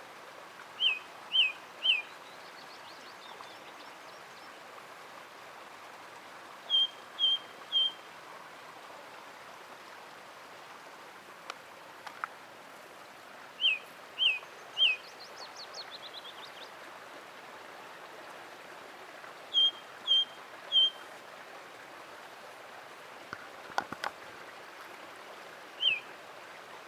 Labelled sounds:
Ring Ouzel (Turdus torquatus)
- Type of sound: song